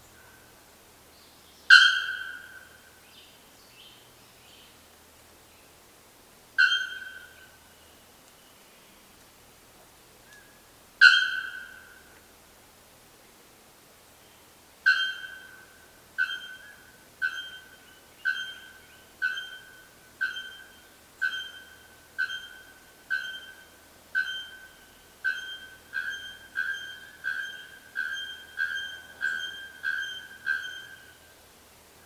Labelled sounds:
Bare-throated Bellbird (Procnias nudicollis)
- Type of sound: song